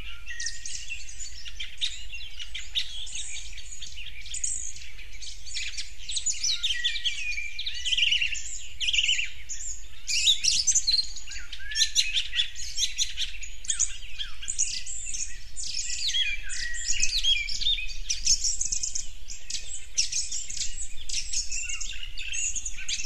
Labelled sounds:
Song Thrush (Turdus philomelos)
- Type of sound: song